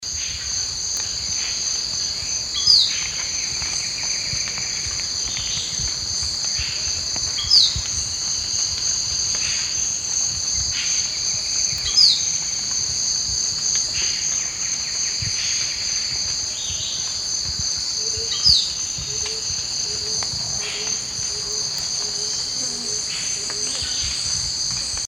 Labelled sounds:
Striolated Manakin (Machaeropterus striolatus)
- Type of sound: song
- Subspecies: striolatus
- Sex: male
- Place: Orellana: 'Maxus' road km 37 (27 km SSE Pompeya), Ecuador
- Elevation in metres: 250
- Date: 1994-11-04 07:35